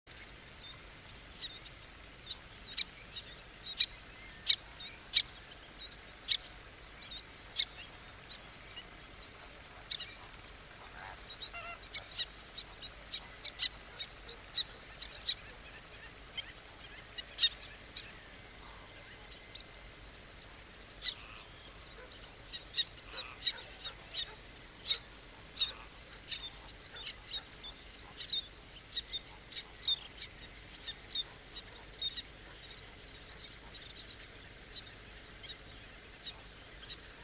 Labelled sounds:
Little Tern (Sternula albifrons)
- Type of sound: begging call, flight call
- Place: salinas de bonanza, sanlúcar de barrameda, cádiz, andalucía, Spain
- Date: 2016-08-07